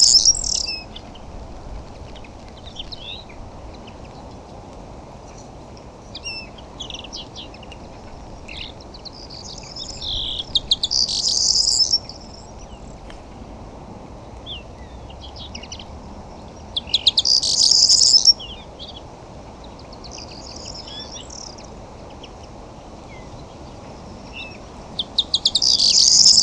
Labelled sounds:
Corn Bunting (Emberiza calandra)
- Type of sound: song